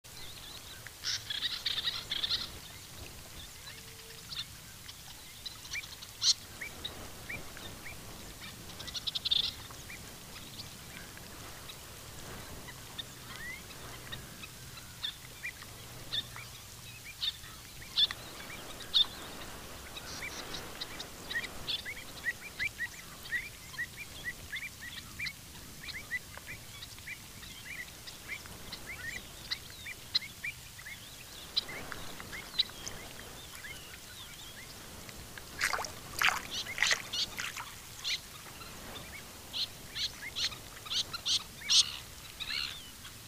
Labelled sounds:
Little Tern (Sternula albifrons)
- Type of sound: flight call
- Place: salinas de bonanza, sanlúcar de barrameda, cádiz, andalucía, Spain
- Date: 2016-06-18